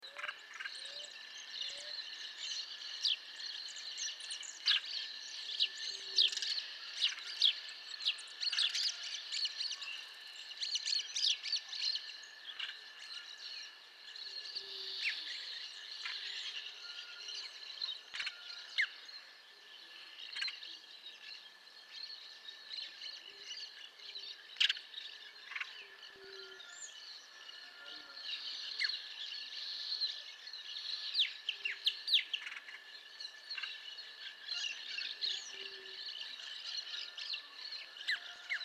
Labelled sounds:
Bolivian Blackbird (Oreopsar bolivianus)
- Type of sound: call, song
- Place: Reserva Paraba Frente Roja (Armonia), Departamento de Cochabamba, Bolivia
- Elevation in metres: 1500
- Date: 2021-11-21 07:39